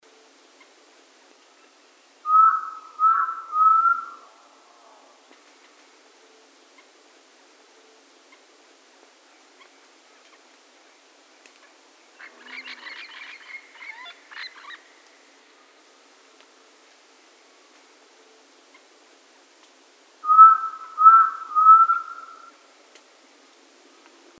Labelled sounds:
Undulated Tinamou (Crypturellus undulatus)
- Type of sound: song
- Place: ribeirão chiqueirão, Rosário Oeste, Mato Grosso, Brazil
- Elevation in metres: 220
- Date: 2013-06-02 06:30